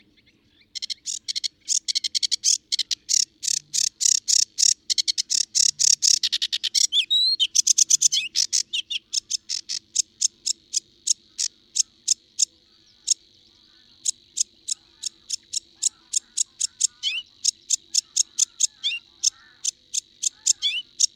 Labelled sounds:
Sedge Warbler (Acrocephalus schoenobaenus)
- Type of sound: song
- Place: Gemeinde Illmitz (near Illmitz), Neusiedl am See, Burgenland, Austria
- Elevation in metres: 120
- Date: 2015-04-25 07:00